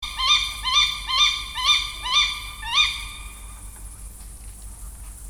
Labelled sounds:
Tawny Owl (Strix aluco)
- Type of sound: call
- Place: Väsby hage, Ekerö, Stockholms län, Sweden
- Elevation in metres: 10
- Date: 2022-08-08 22:50